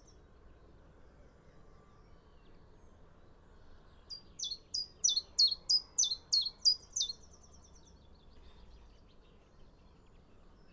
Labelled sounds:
Common Chiffchaff (Phylloscopus collybita)
- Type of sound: song